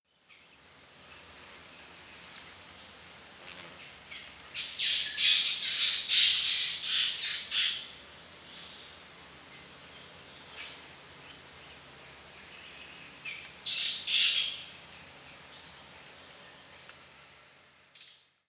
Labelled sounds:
Pale-legged Leaf Warbler (Phylloscopus tenellipes)
- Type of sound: call
- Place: Khlong Mon Substation, Khlong Saeng Wildlife Sanctuary, Suratthani Province, Thailand
- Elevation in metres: 100
- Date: 2016-03-27 09:15
- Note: Response to recording of Ashy Drongo alarm call